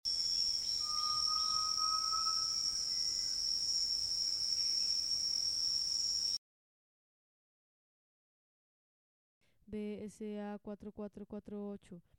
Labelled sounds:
Yellow-billed Jacamar (Galbula albirostris)
- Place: PNN Chiribiquete, mesay Alto, Colombia
- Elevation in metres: 350
- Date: 2000-01-01